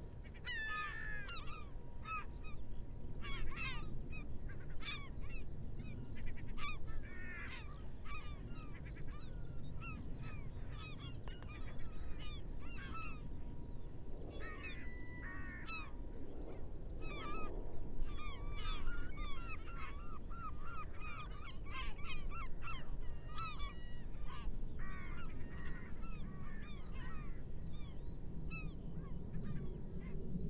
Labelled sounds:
European Herring Gull (Larus argentatus)